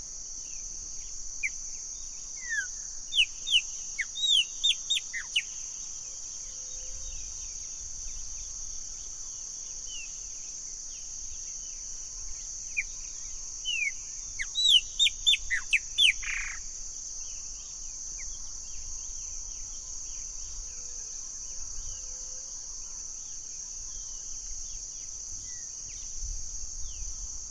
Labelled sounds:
Chopi Blackbird (Gnorimopsar chopi)
- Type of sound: song
- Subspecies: chopi
- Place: Jaguar Lodge, Mato Grosso, Brazil
- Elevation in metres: 110
- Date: 2017-07-26 09:00